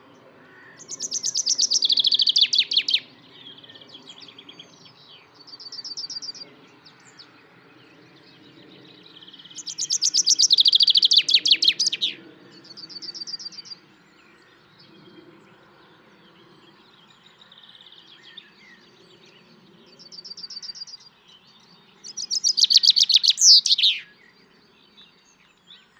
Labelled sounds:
Common Chaffinch (Fringilla coelebs)
- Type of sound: song
- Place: Neckartailfingen, Ziegelhalde, Stuttgart, Baden-Württemberg, Germany
- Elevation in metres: 320
- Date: 2023-04-30 07:00